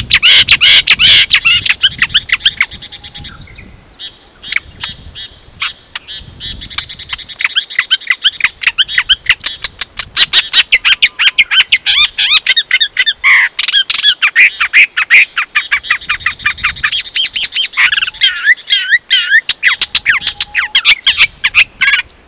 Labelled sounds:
Thick-billed Warbler (Arundinax aedon)
- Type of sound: song